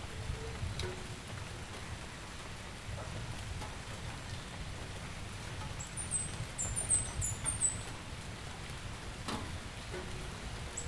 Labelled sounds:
Orange-billed Sparrow (Arremon aurantiirostris)
- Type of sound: song